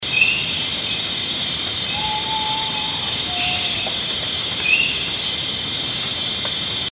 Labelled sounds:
Common Potoo (Nyctibius griseus)
- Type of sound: song
- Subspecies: panamensis
- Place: Esmeraldas: right bank Rio Santiago, above Estero Pote 7 km E Playa de Oro, Ecuador
- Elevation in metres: 330
- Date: 1999-10-22 18:41